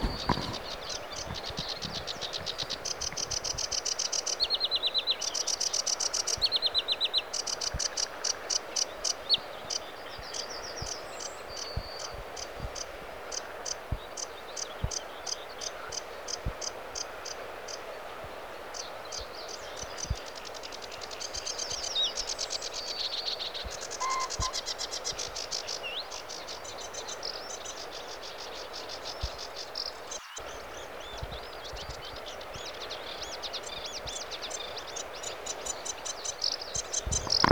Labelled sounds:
Sedge Warbler (Acrocephalus schoenobaenus)
- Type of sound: song
- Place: Gedser, Kroghage, Denmark
- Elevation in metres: 2
- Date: 2010-06-05 05:14